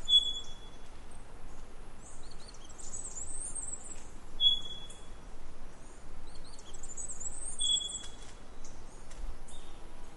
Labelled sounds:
Black-collared Jay (Cyanolyca armillata)
- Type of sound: call